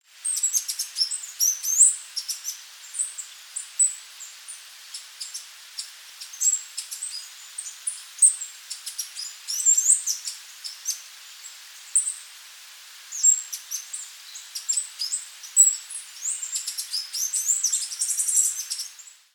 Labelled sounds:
Sooty-capped Bush Tanager (Chlorospingus pileatus)
- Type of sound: song
- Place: Sevegre Lodge, San Gerardo de Dota, Costa Rica
- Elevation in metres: 2200
- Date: 2019-07-19 07:00
- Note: I'm assuming it's a song, anyway!